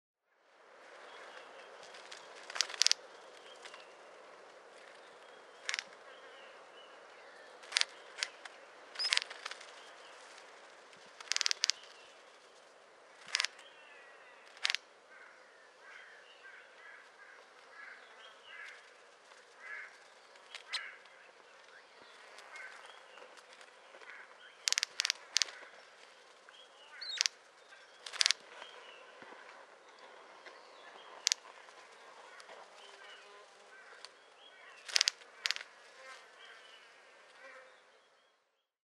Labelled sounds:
White-crested Helmetshrike (Prionops plumatus)
- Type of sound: call
- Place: South of Yabello, Ethiopia
- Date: 2015-12-15 16:30